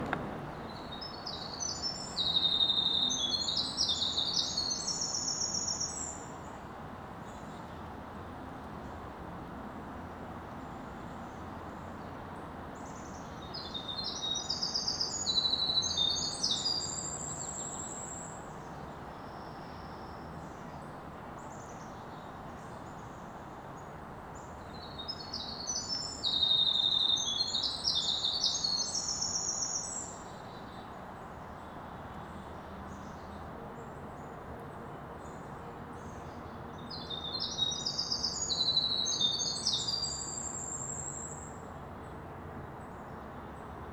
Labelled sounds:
Winter Wren (Troglodytes hiemalis)
- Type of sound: song
- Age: adult
- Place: Centennial Woods Natural Area (near Burlington), Chittenden County, Vermont, United States
- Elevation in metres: 90
- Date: 2023-07-17 08:30